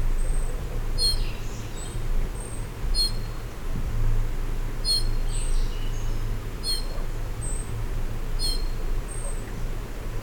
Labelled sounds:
Brown-backed Solitaire (Myadestes occidentalis)